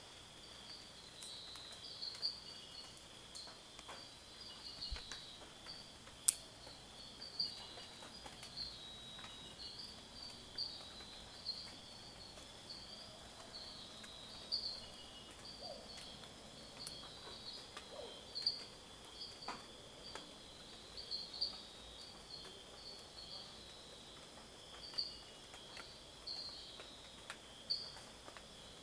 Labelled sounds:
Mottled Owl (Strix virgata)
- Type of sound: call